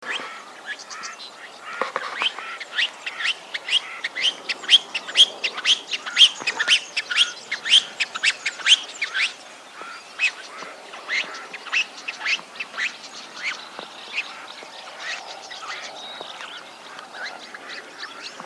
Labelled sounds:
Spur-winged Goose (Plectropterus gambensis)
- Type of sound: flight call
- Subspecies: niger
- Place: Benfontijn Gamereserve, Lejweleputswa, Free State, South Africa
- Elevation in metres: 1200
- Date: 2013-01-21